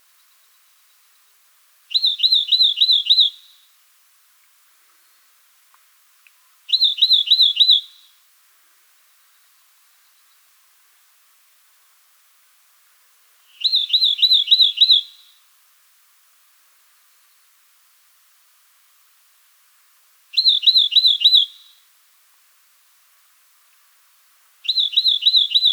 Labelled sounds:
Rock Wren (Salpinctes obsoletus)
- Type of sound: song
- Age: adult
- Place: Hart Mountain Antelope Refuge, Oregon, United States
- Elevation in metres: 1600
- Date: 2019-06-03 8:23
- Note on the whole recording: Bird perched on rim of canyon about 15 meters up. It made an interesting final call at 1:04s before flying off